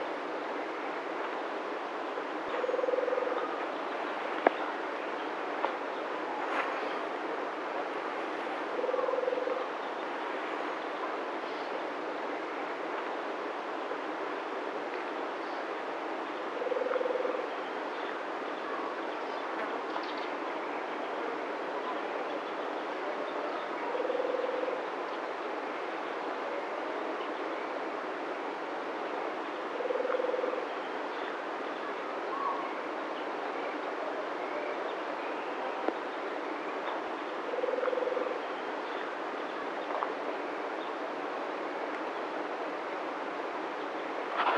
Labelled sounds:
Madagascar Hoopoe (Upupa marginata)
- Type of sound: call
- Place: Ifaty, Moosa park, Madagascar
- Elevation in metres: 10
- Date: 2018-05-25 09:30
- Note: Two individuals: one calling from about 20 meters away, perched about 5 meters high in thorny bush, and a second silent one further behind